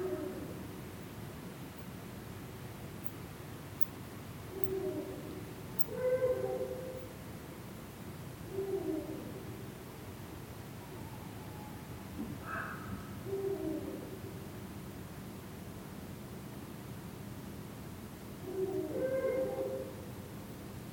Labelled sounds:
Eurasian Eagle-Owl (Bubo bubo)